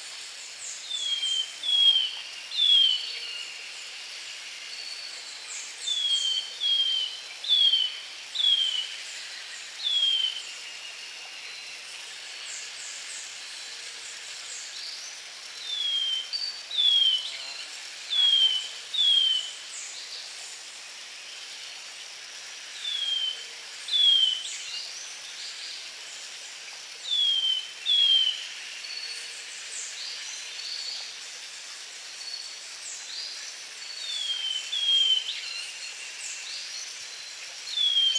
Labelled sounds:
Alagoas Antwren (Myrmotherula snowi)